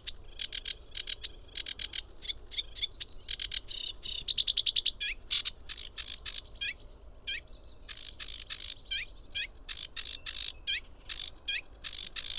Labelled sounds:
Sedge Warbler (Acrocephalus schoenobaenus)
- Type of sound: song